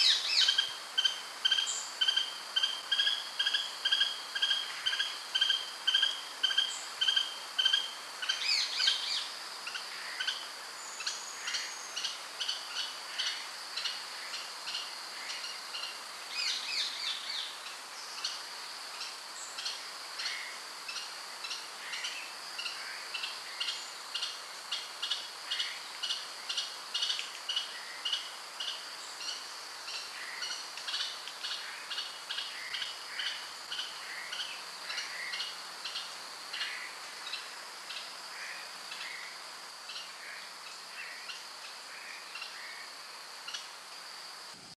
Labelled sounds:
White-collared Foliage-gleaner (Anabazenops fuscus)
- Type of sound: call